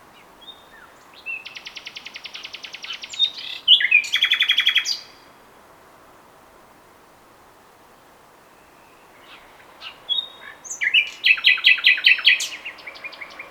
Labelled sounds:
Common Nightingale (Luscinia megarhynchos)
- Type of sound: song